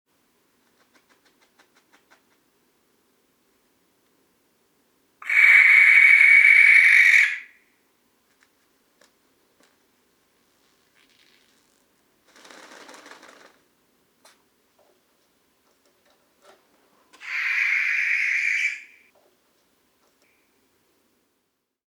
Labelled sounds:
Western Barn Owl (Tyto alba)
- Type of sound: song
- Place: North Norfolk District (near Holt), Norfolk, England, United Kingdom
- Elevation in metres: 60
- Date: 2014-06-01 00:00
- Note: The equipment is deployed in the evening and retrieved in the morning. Recording has been made throughout the night and then cut together. This bird was alone. The birds have been seen from the place of safety